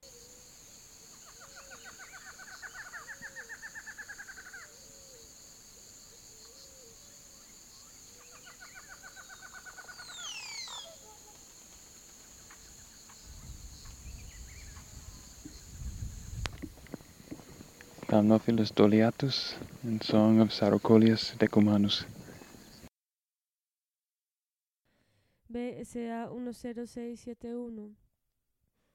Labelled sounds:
Barred Antshrike (Thamnophilus doliatus)